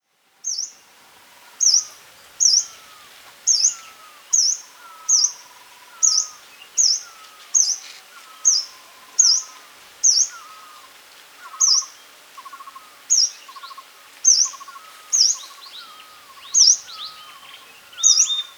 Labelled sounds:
Yellow-browed Warbler (Phylloscopus inornatus)
- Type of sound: call
- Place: Phu Chi Fah, Tambon Tap Tao, Amphoe Thoeng, Chang Wat Chiang Rai, Thailand
- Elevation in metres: 1600
- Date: 2023-12-17 15:15